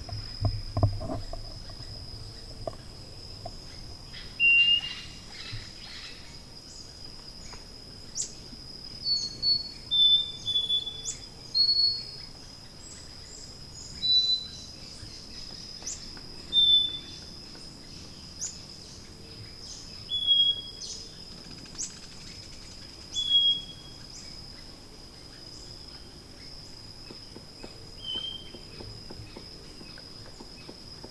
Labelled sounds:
Southern Nightingale-Wren (Microcerculus marginatus)
- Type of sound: song